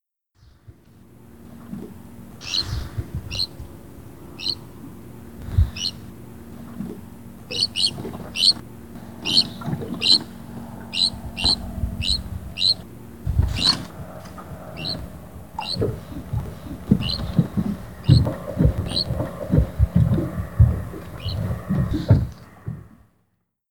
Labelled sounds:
Sandwich Tern (Thalasseus sandvicensis)
- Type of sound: flight call
- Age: adult
- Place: Corigliano Calabro, Province of Cosenza, Calabria, Italy
- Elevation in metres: -170
- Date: 2021-11-21 11:40